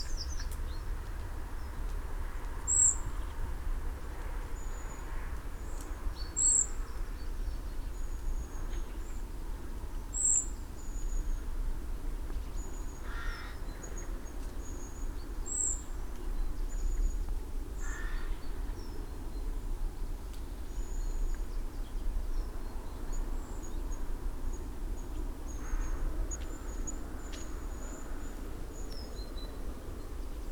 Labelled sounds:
Eurasian Treecreeper (Certhia familiaris)
- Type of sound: call
- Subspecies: britannica
- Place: Ryedale District (near West Lutton), North Yorkshire, England, United Kingdom
- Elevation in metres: 100
- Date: 2011-11-19 08:50
- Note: Treecreeper calls ... not filtered ... parabolic ... windy